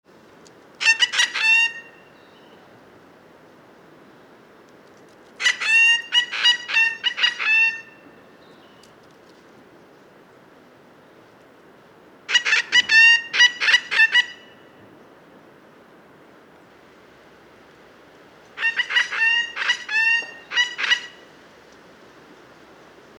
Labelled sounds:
Black Currawong (Strepera fuliginosa)
- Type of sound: call
- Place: Derwent Bridge, Walls of Jerusalem NP Tas, Australia
- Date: 2012-01-05 13:12